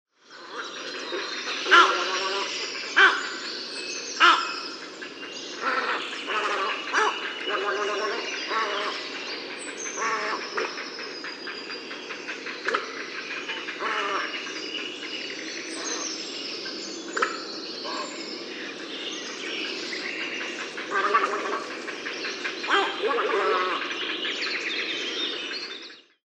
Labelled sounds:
Little Egret (Egretta garzetta)
- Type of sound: call
- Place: Zwin, West-Vlaanderen, Belgium
- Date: 2011-04-21 07:00